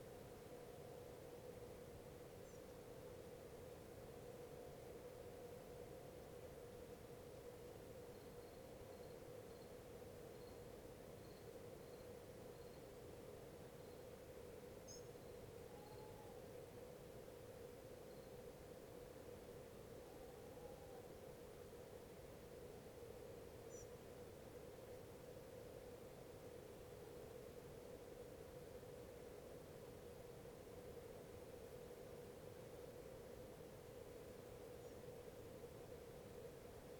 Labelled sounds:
Spotted Flycatcher (Muscicapa striata)
- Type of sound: nocturnal flight call
- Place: Panazol, Haute-Vienne, Nouvelle-Aquitaine, France
- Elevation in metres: 300
- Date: 2020-05-04 02:01